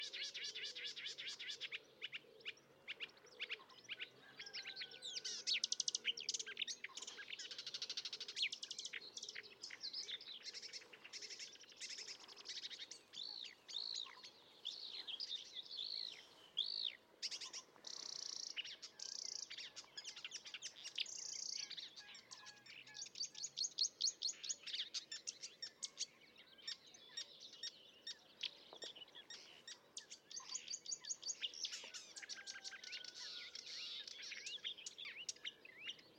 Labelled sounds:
Marsh Warbler (Acrocephalus palustris)
- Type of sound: song
- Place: Wageningen, Wageningen, Gelderland, Netherlands
- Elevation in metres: 10
- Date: 2017-05-21 06:30
- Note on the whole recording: See also XC371246, XC371245